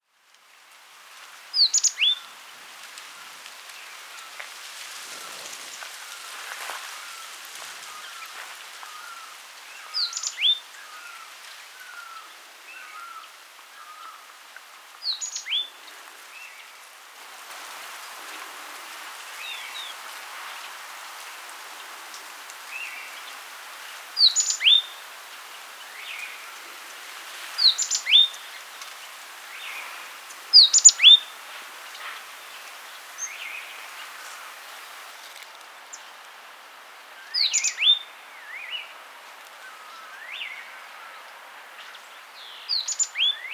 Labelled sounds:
Himalayan Black-lored Tit (Machlolophus xanthogenys)
- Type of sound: song
- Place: Kakani, Sindhupalchok, Bagmati Province, Nepal
- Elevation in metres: 2000
- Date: 2023-03-30 14:22